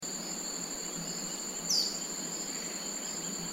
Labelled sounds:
Red-headed Manakin (Ceratopipra rubrocapilla)
- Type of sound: call
- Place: Porto Seguro, Bahia, Brazil
- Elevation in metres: 80
- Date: 2011-10-30 06:30
- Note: FNJV 29748 - Casa da Floresta